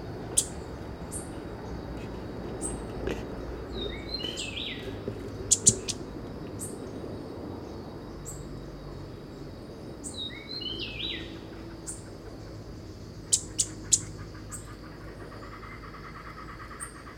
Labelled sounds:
Black-and-white Warbler (Mniotilta varia)
- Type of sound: call